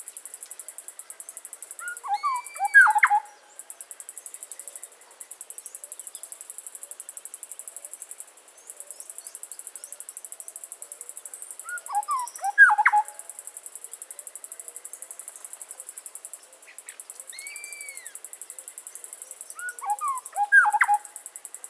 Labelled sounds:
Black-bellied Wren (Pheugopedius fasciatoventris)
- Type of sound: song